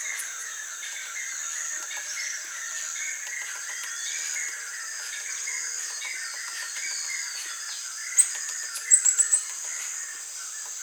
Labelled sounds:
Plain-breasted Piculet (Picumnus castelnau)